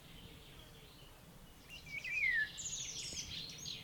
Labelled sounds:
Eurasian Golden Oriole (Oriolus oriolus)
- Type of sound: song
- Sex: male
- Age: adult
- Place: Arrondissement du Blanc (near Saint-Michel-en-Brenne), Indre, Centre-Val de Loire, France
- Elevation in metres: 90
- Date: 2023-06-15 09:31